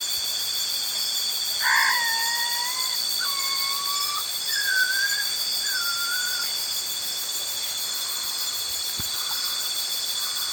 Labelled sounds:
Javan Frogmouth (Batrachostomus javensis)
- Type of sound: call
- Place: Carita, West Java, Indonesia
- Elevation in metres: 150
- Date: 2009-08-24